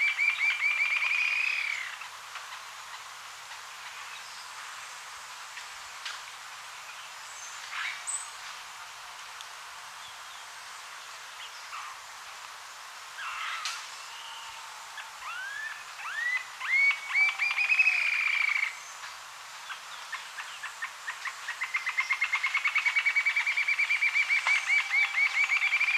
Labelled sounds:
Bluish-fronted Jacamar (Galbula cyanescens)
- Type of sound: song